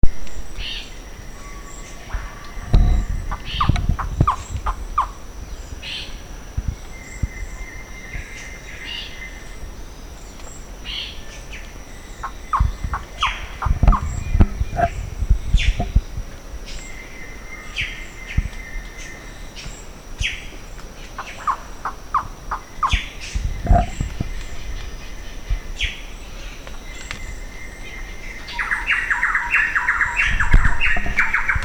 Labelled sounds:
Manu Antbird (Cercomacra manu)
- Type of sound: song
- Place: Pantiacolla Lodge, Manu, Madre de Dios, Peru
- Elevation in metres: 450
- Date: 2009-09-23 06:42